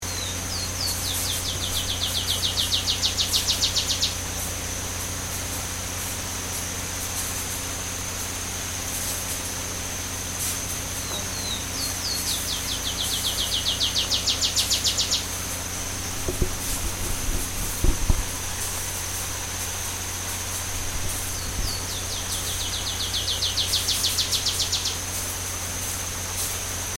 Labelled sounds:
Buff-rumped Warbler (Myiothlypis fulvicauda)
- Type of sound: song
- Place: Guaduas, Cundinamarca, Colombia
- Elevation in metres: 1300
- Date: 2017-04-12 07:00
- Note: Same individual as XC413426, but three minutes later